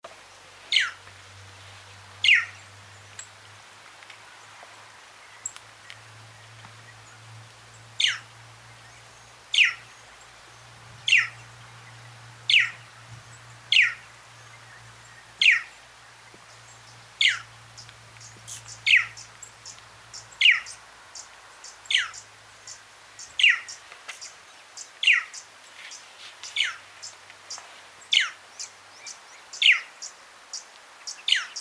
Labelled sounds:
Tawny Antpitta (Grallaria quitensis)
- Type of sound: call
- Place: Tambo Condor, Distrito Metropolitano de Quito, Pichincha, Ecuador
- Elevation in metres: 3500
- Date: 2017-11-23 07:30
- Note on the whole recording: About 20ft away in shrubby paramo vegetation, possibly an alarm based on my close presence